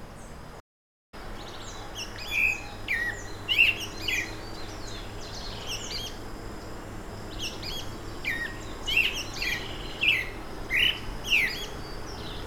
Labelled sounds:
Creamy-bellied Thrush (Turdus amaurochalinus)
- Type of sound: song